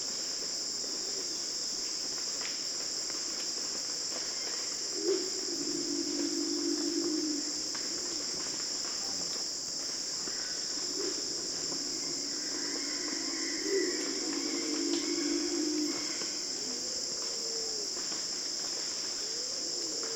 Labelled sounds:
Cinnamon-bellied Imperial Pigeon (Ducula basilica)
- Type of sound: song